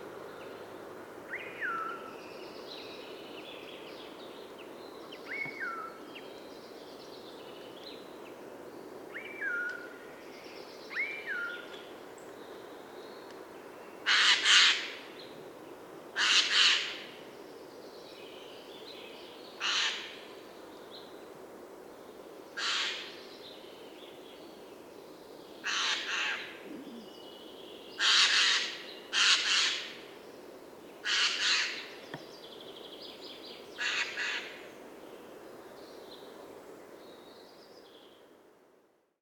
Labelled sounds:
Eurasian Jay (Garrulus glandarius)